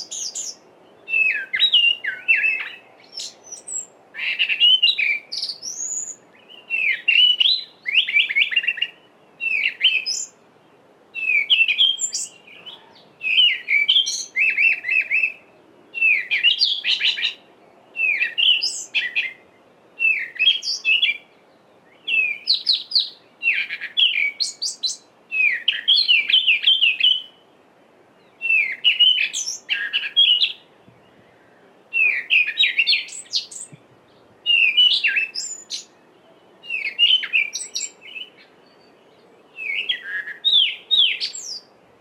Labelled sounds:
Cape Robin-Chat (Cossypha caffra)
- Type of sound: dawn song